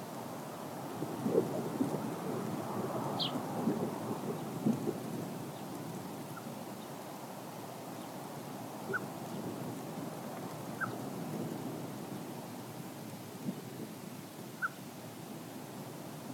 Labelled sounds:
Eurasian Tree Sparrow (Passer montanus)
- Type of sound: call